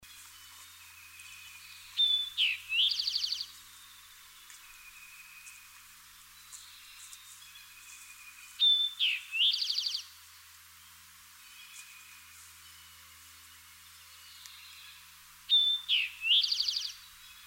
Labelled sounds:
Eastern Towhee (Pipilo erythrophthalmus)
- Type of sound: song
- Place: Sally Brown Nature Preserve, Garrard County, Kentucky, United States
- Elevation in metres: 280
- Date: 2015-04-11 08:30